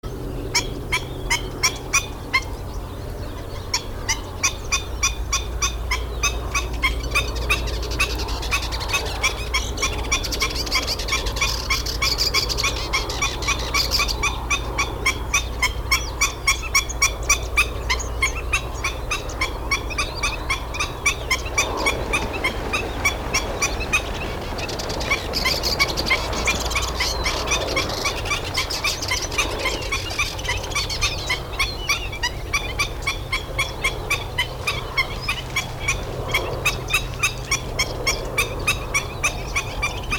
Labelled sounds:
Black-winged Stilt (Himantopus himantopus)
- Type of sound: alarm call
- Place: Karaulbazar District, Bukhara Province, Uzbekistan
- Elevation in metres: 220
- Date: 2014-05-08 05:30